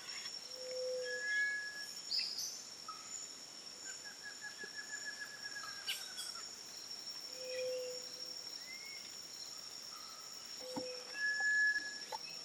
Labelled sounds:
Cinereous Tinamou (Crypturellus cinereus)
- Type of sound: song
- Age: adult
- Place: Porto Franco, Maranhão Ecopousada Brasil, Brazil
- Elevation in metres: 280
- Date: 2022-12-02 6:49
- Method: in the hand